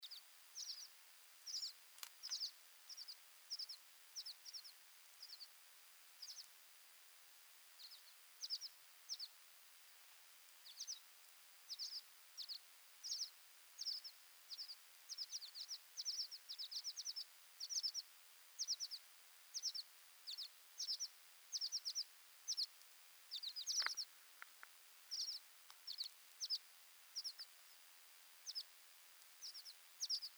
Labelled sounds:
Violet-green Swallow (Tachycineta thalassina)
- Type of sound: call
- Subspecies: thalassina
- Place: San Telmo, Baja California, Mexico
- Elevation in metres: 200
- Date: 2012-08-18 19:10
- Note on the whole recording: calls of family group in flight